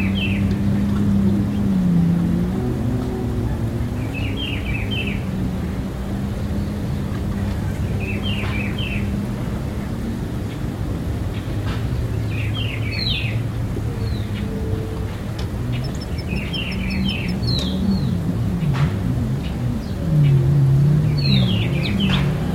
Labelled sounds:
Rufous-browed Peppershrike (Cyclarhis gujanensis)
- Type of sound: song